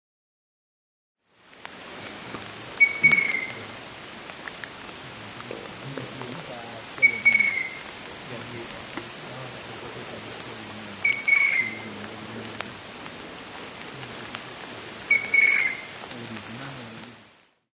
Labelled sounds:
Equatorial Antpitta (Grallaria saturata)
- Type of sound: call
- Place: Finca Cortaderal, Santa Rosa de Cabal, Risaralda, Colombia
- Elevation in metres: 3100
- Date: 2022-07-02 08:00